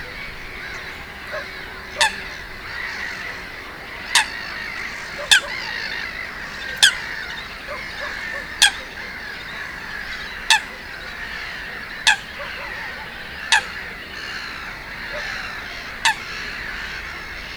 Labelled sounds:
Eurasian Coot (Fulica atra)